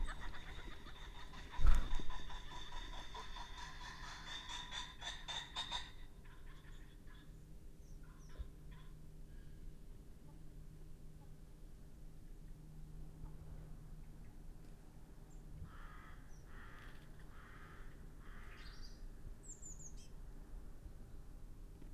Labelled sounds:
Common Pheasant (Phasianus colchicus)
- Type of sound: call, flight call
- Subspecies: colchicus
- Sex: male
- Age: adult
- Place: Ryedale District (near West Lutton), North Yorkshire, England, United Kingdom
- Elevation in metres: 120
- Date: 2024-01-07 08:41